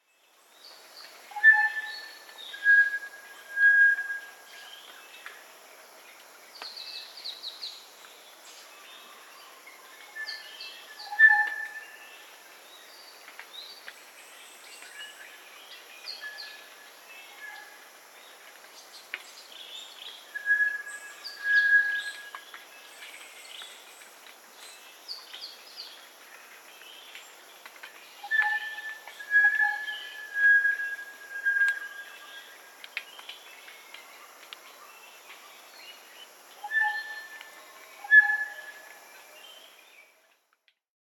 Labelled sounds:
Bornean Black Magpie (Platysmurus aterrimus)
- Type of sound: song
- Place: Belian Camp, Maliau Basin, Sabah, Malaysia
- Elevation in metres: 220
- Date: 2015-07-29 08:00